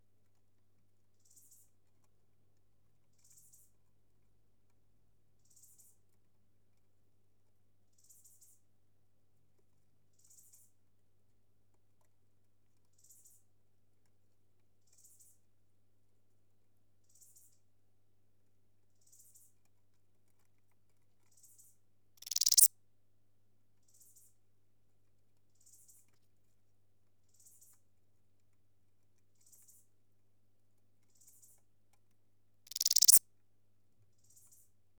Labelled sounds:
Zapatero's Saddle Bush-cricket (Albarracinia zapaterii)
- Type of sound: calling song